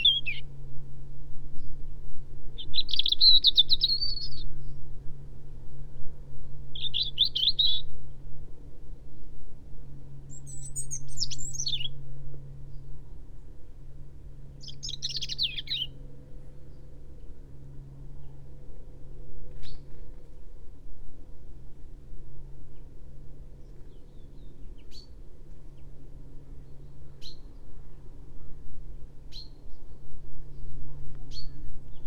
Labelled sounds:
European Robin (Erithacus rubecula)
- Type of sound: song
- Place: Ryedale District (near Helperthorpe), North Yorkshire, England, United Kingdom
- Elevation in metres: 80
- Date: 2016-10-23 09:12